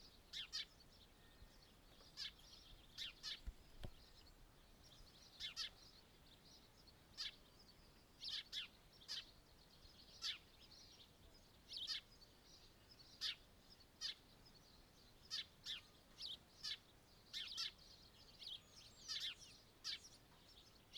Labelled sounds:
Eurasian Tree Sparrow (Passer montanus)
- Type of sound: call, song
- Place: Arrondissement d'Avranches (near Pontorson), Manche, Normandie, France
- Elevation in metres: 10
- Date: 2021-07-01 12:00